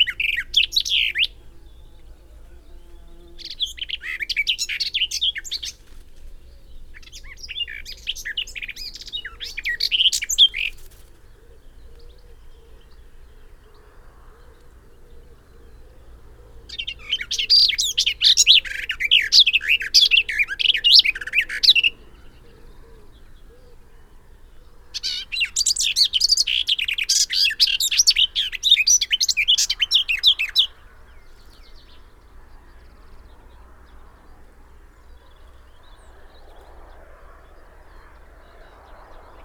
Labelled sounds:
Garden Warbler (Sylvia borin)
- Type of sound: song